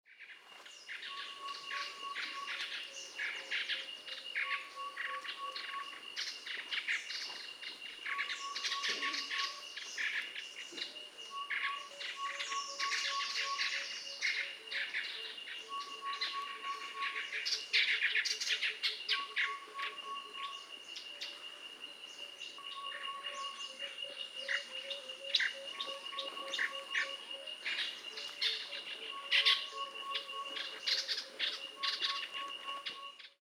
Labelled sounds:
White-throated Greenbul (Phyllastrephus albigularis)
- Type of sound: song
- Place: Kakum NP, Ghana
- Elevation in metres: 140
- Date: 2017-11-06 11:03